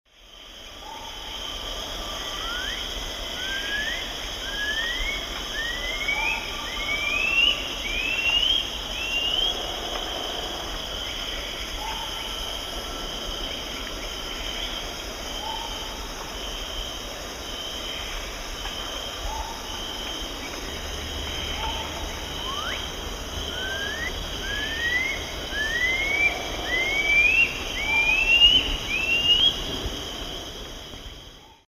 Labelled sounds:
Blue-throated Piping Guan (Pipile cumanensis)
- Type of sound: song
- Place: Orellana: 'Maxus' road km 37 (27 km SSE Pompeya), Ecuador
- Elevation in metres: 275